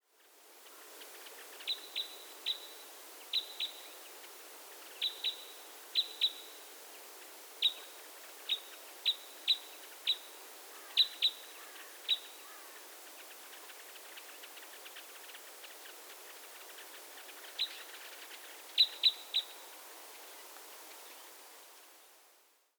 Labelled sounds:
Red Crossbill (Loxia curvirostra)
- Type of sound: call
- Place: Gemeinde Bürserberg (near Bürserberg), Bludenz District, Vorarlberg, Austria
- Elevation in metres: 1400
- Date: 2022-11-07 13:30
- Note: subalpine coniferous forest / pasture ("Alpgebiet") call type N8